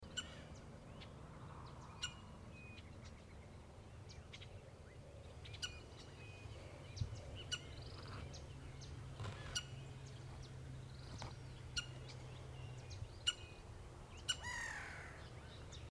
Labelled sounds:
Lineated Woodpecker (Dryocopus lineatus)
- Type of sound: call, song
- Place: El Llano, Tres Picos, Tonala, Chiapas, Mexico
- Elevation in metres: 60
- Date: 2005-03-18 7:35
- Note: MZFC# 0408